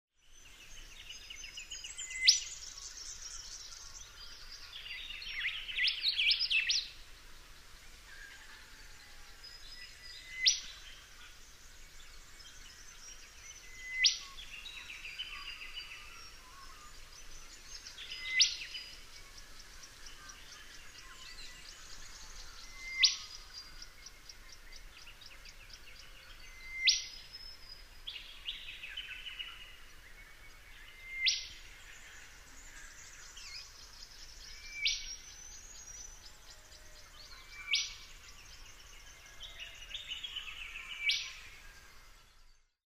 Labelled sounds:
Rufous Whistler (Pachycephala rufiventris)
- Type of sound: song
- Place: Dunach Nature Conservation Reserve, Victoria, Australia
- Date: 2023-10-14 07:00